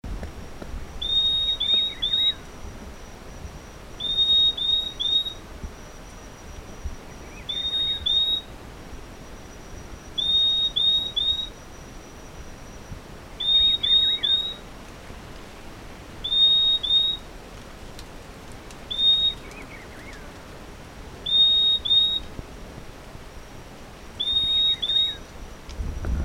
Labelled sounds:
Purple-throated Euphonia (Euphonia chlorotica)
- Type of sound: song
- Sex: male
- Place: Jauru, Mato Grosso, Brazil
- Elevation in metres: 500
- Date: 2014-03-25 09:30